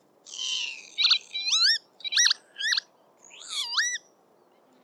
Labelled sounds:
Northern Lapwing (Vanellus vanellus)
- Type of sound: song
- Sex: male
- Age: adult
- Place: Daviaud lim023, France
- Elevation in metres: 0
- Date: 2023-04-24 10:41